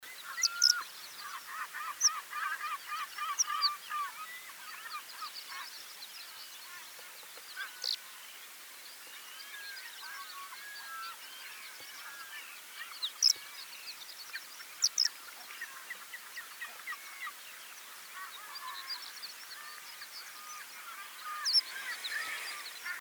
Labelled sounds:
Horned Lark (Eremophila alpestris)
- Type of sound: call
- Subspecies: brandti
- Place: Boon Tsagaan Lake, Baatsagaan, Bayankhongor, Mongolia
- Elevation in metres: 1300
- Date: 2019-05-31 06:58